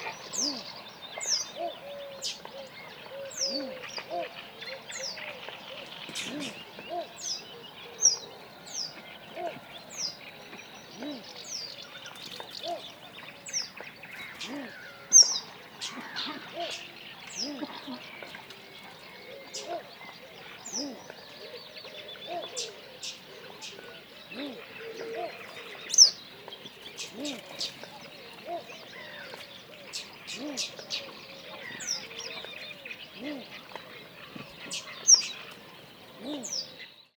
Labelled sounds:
Little Bittern (Ixobrychus minutus)
- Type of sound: song